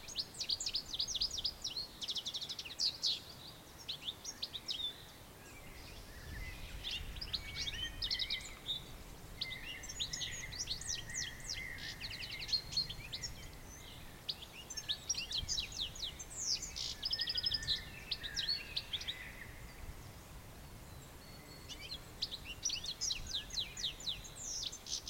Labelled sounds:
European Goldfinch (Carduelis carduelis)
- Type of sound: song